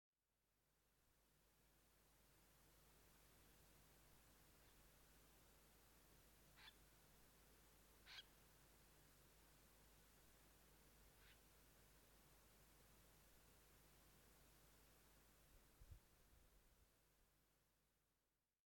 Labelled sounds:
Common Snipe (Gallinago gallinago)
- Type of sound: nocturnal flight call
- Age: adult
- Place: Rùm, Highland Council, Scotland, United Kingdom
- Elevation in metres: 10
- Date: 2023-02-27 04:17